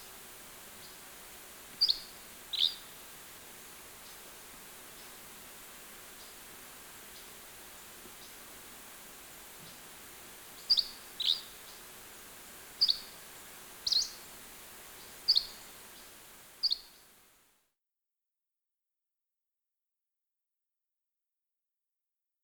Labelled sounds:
American Dusky Flycatcher (Empidonax oberholseri)
- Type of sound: song